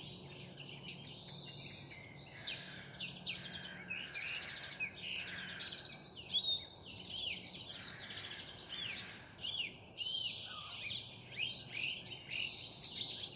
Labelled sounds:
Marsh Warbler (Acrocephalus palustris)
- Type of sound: song